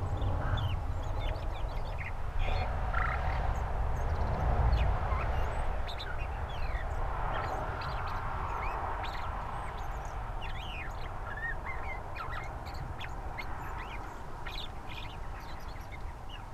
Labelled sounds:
Common Blackbird (Turdus merula)